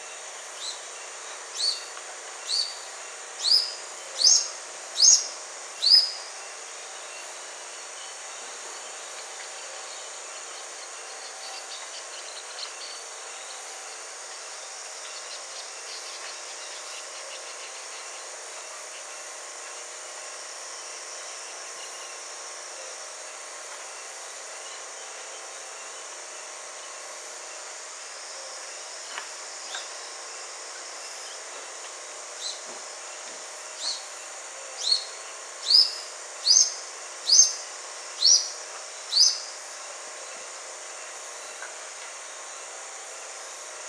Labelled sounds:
Orange-eyed Flatbill (Tolmomyias traylori)
- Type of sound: song
- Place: Sani Lodge, Sucumbíos, Ecuador
- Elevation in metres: 240
- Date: 2019-05-12 07:00